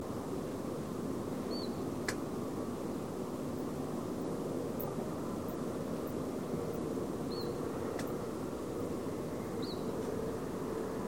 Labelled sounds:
Eurasian Coot (Fulica atra)
- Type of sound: call, flight call, nocturnal flight call
- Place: Driel, Overbetuwe, Gelderland, Netherlands
- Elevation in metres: 10
- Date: 2019-09-02 00:10